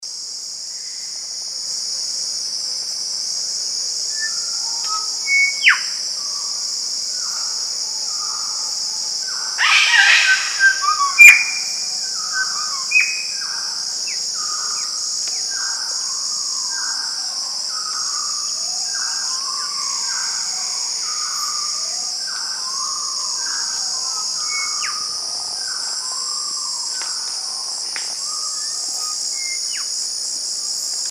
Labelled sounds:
Waigeo Shrikethrush (Colluricincla affinis)
- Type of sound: call
- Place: Saporkren, Waigeo Selatan, Kabupaten Raja Ampat, Papua Barat, Indonesia
- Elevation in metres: 200
- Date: 2016-09-28 08:30